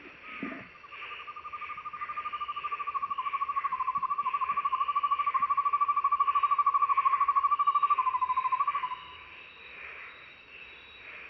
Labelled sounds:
Asian Barred Owlet (Glaucidium cuculoides)
- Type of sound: song
- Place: Kaeng Krachan National Park, Ban Krang, KM 15-18, Phetchaburi, Thailand
- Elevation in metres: 320
- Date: 2015-02-02 05:00